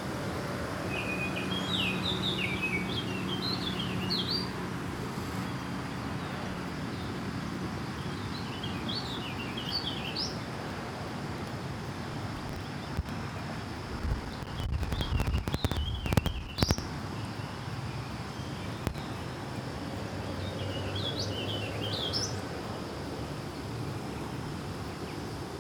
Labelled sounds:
Warbling Vireo (Vireo gilvus)
- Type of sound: "dawn" song